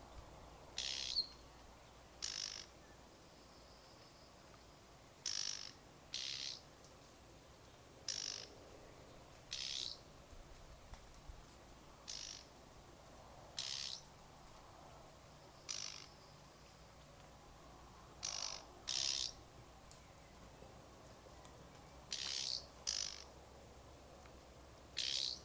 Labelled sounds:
Blyth's Reed Warbler (Acrocephalus dumetorum)
- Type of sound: alarm call